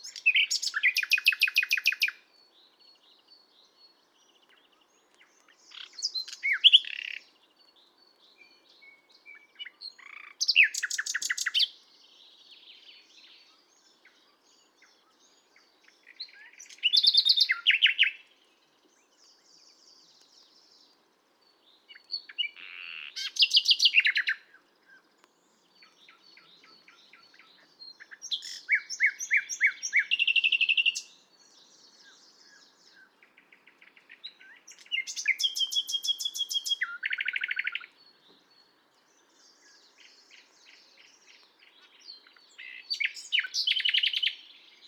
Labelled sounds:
Common Nightingale (Luscinia megarhynchos)
- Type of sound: song